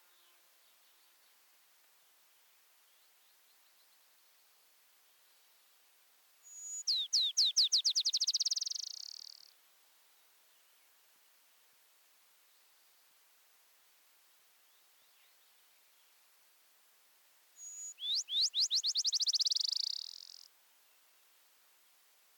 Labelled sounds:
Black-chinned Sparrow (Spizella atrogularis)
- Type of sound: song